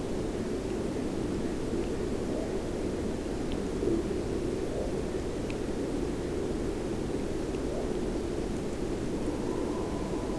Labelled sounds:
Ural Owl (Strix uralensis)